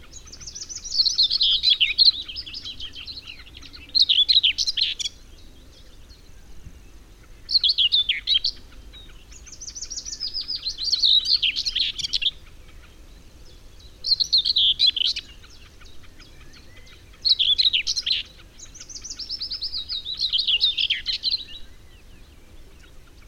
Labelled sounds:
Common Whitethroat (Curruca communis)
- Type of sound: song